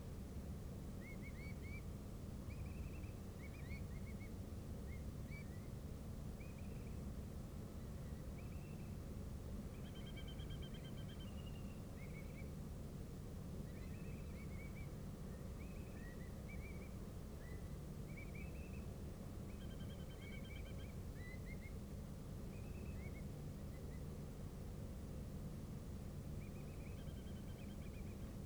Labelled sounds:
Eurasian Whimbrel (Numenius phaeopus)
- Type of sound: nocturnal flight call